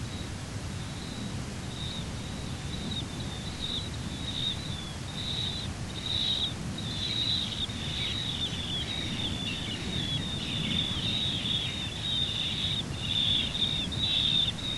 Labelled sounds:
Dunlin (Calidris alpina)
- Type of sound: nocturnal flight call